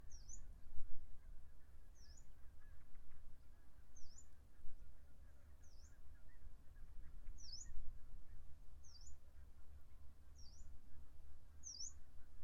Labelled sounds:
Yellow-browed Warbler (Phylloscopus inornatus)
- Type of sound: call
- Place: Schiermonnikoog, Schiermonnikoog, Friesland, Netherlands
- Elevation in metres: 0
- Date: 2022-10-23 10:42